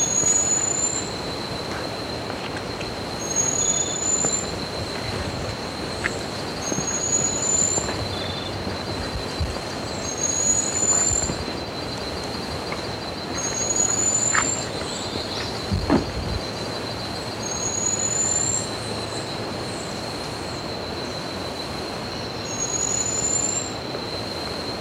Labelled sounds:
Black-streaked Puffbird (Malacoptila fulvogularis)
- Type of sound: song